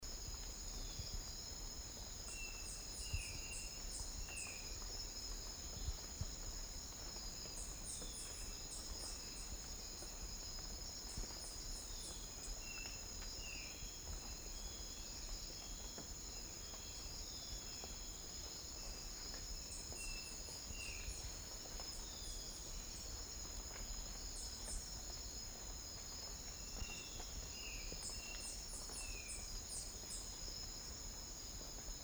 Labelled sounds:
Purple-chested Hummingbird (Polyerata rosenbergi)
- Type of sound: song
- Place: 9.5km NW Pedro Vicente Maldonado, Pichincha, Ecuador
- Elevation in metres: 410
- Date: 1997-07-18 06:30
- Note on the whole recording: Natural song from an unseen bird about 3-4m up in understory of humid forest. ID assumed, not confirmed